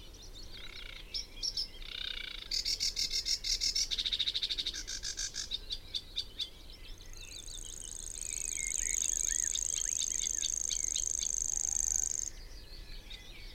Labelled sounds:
Common Grasshopper Warbler (Locustella naevia)
- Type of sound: song